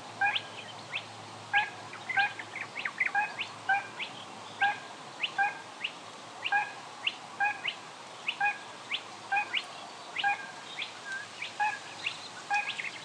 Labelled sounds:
Little Crake (Zapornia parva)
- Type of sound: song